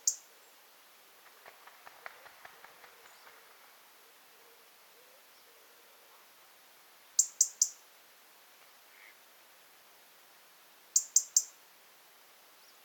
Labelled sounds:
European Robin (Erithacus rubecula)
- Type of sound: call